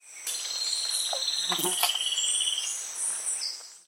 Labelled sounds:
Guianan Woodcreeper (Lepidocolaptes albolineatus)
- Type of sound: song
- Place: Montsinéry, sentier du bagne des Annamites, French Guiana
- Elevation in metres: 20
- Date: 2019-08-09 09:00